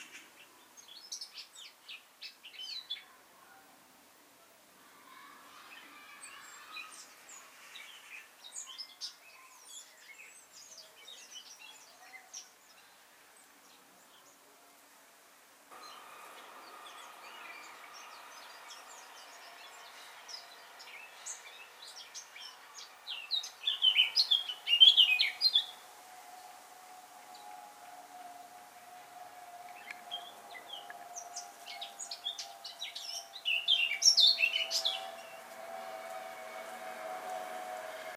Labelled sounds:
Eurasian Blackcap (Sylvia atricapilla)
- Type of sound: song